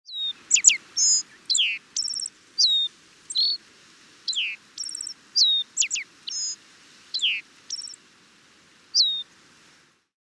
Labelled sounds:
Black-faced Bunting (Emberiza spodocephala)
- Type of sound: song
- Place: Rausu pass, Hokkaido, Japan
- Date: 2015-06-04 7:30